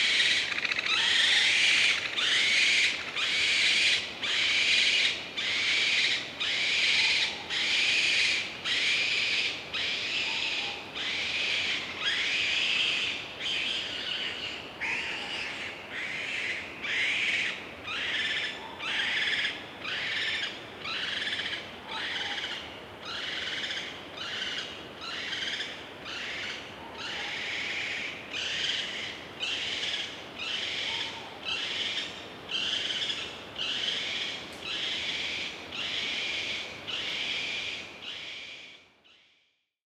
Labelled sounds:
Australian Masked Owl (Tyto novaehollandiae)
- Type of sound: call